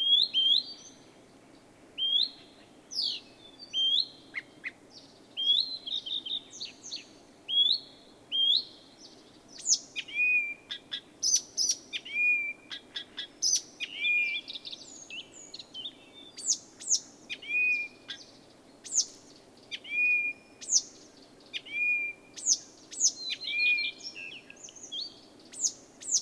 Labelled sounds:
Blyth's Reed Warbler (Acrocephalus dumetorum)